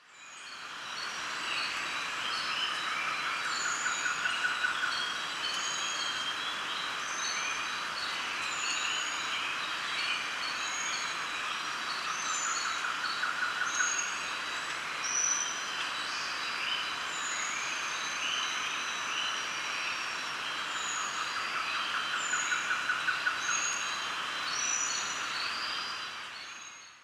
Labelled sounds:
Orange-breasted Trogon (Harpactes oreskios)
- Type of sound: song
- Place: Gunung Halimun NP, West Java, Indonesia
- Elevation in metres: 1300
- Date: 2015-02-21 08:00